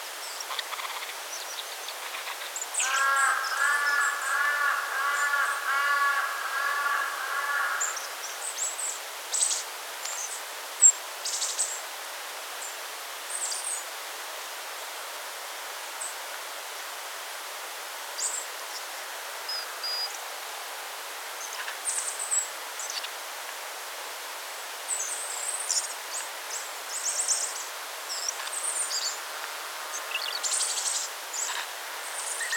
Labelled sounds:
White-throated Redstart (Phoenicurus schisticeps)
- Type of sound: subsong